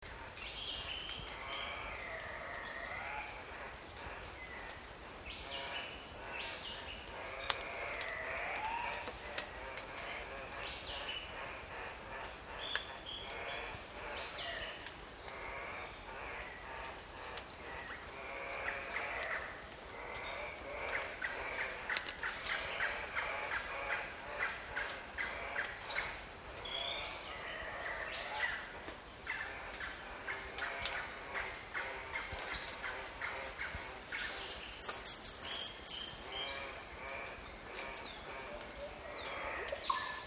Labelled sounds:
Andean Cock-of-the-rock (Rupicola peruvianus)
- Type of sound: call
- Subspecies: aequatorialis
- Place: Sector Colibrí, Cordillera del Cóndor (Zamora Chinchipe), Ecuador
- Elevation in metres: 1400
- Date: 2012-11-09 17:00
- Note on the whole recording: Presumiblemente varios individuos encontrados dentro de un bosque maduro bien conservado en la estribacion occidental de la Cordillera del Cóndor